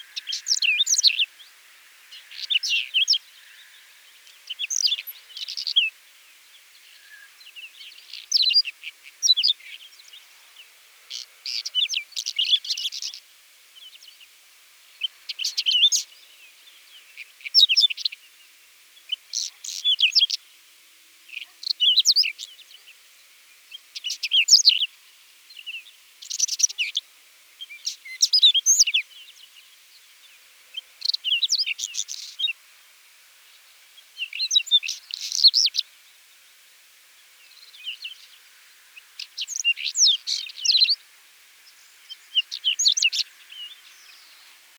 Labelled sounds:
Whinchat (Saxicola rubetra)
- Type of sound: song